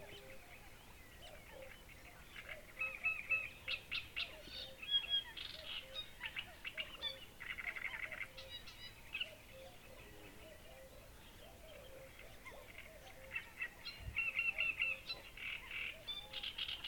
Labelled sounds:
Great Reed Warbler (Acrocephalus arundinaceus)
- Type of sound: song